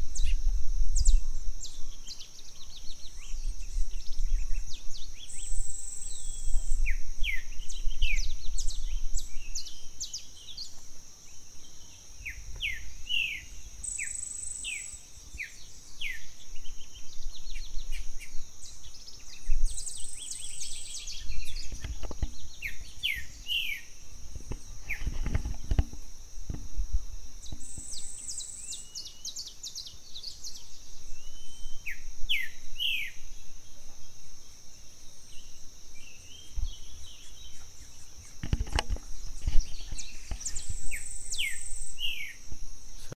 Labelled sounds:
Streaked Saltator (Saltator striatipectus)
- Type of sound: song